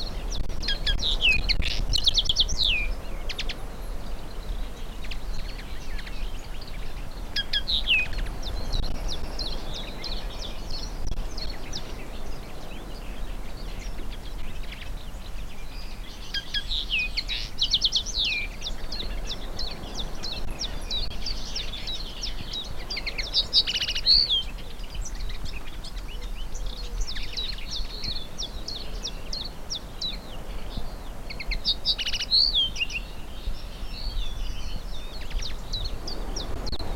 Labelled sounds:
Common Linnet (Linaria cannabina)